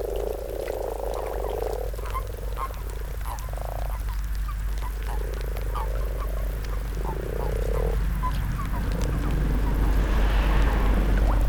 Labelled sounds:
Common Frog (Rana temporaria)
- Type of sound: advertisement call